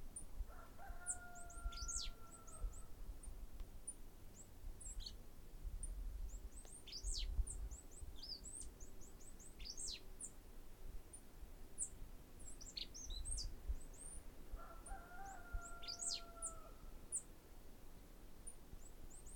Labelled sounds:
Grey-browed Brushfinch (Arremon assimilis)